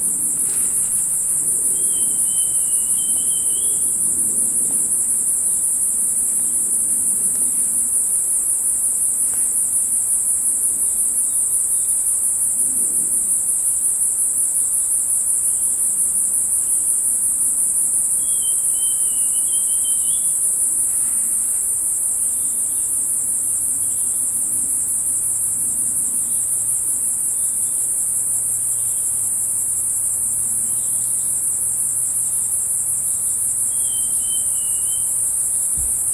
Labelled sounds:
Dayak Blue Flycatcher (Cyornis montanus)